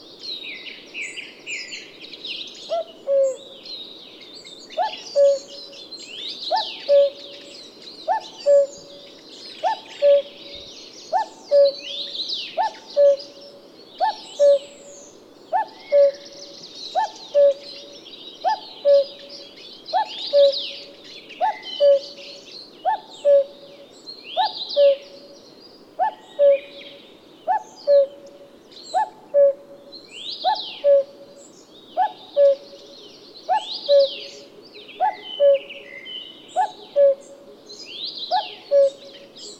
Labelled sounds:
Common Cuckoo (Cuculus canorus)
- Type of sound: song
- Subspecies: canorus
- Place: Bjelaja Uba, Kazakhstan
- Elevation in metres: 738
- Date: 2011-05-18 06:18